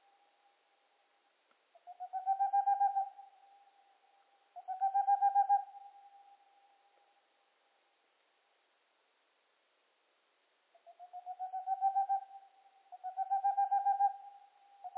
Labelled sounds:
Boreal Owl (Aegolius funereus)
- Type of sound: song